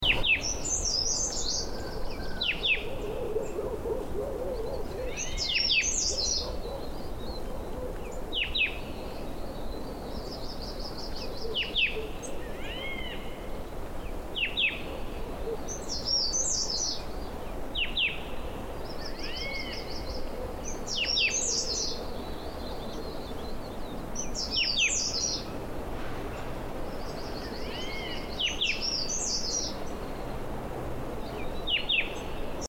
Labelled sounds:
Himalayan Shrike-babbler (Pteruthius ripleyi)
- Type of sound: call
- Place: Mahesh khan Distt. Nainital, India
- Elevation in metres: 1700
- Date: 2016-03-11 07:30